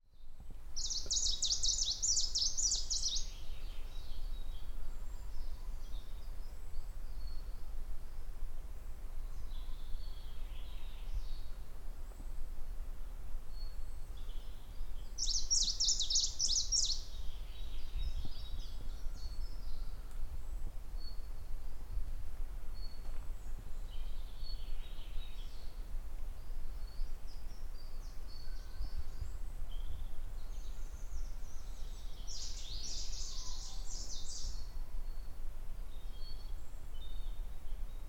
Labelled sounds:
Green Warbler (Phylloscopus nitidus)
- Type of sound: song
- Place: Borjomi-Kharagauli NP - HQ area, Georgia
- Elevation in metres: 850
- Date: 2022-05-04 06:30